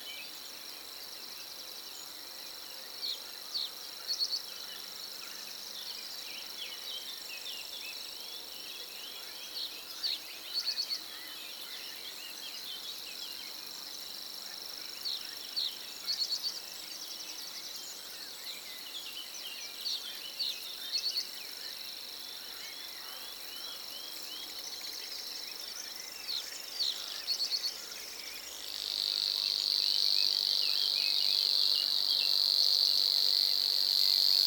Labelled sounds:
Savi's Warbler (Locustella luscinioides)